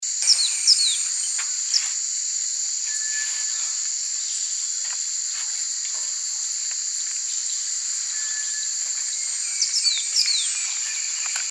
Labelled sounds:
Grey Elaenia (Myiopagis caniceps)
- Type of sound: song
- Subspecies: cinerea
- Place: Sacha Lodge, Sucumbios, Ecuador
- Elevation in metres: 240
- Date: 2015-02-15 10:00